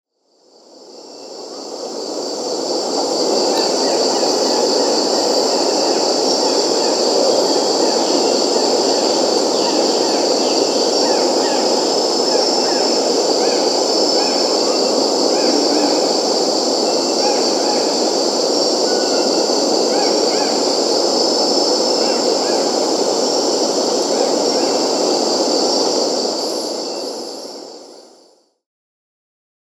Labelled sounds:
Blue-backed Parrot (Tanygnathus sumatranus)
- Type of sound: flight call
- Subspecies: sumatranus
- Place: Kulisusu Utara, Kabupaten Buton Utara, Sulawesi Tenggara, Indonesia
- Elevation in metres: 40
- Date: 2016-07-14 05:30